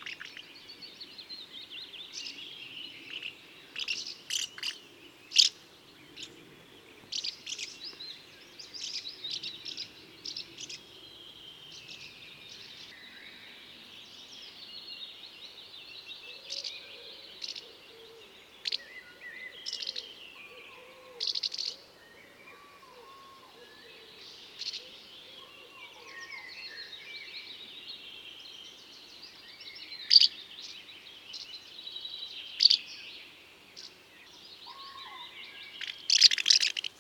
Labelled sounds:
Common House Martin (Delichon urbicum)
- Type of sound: call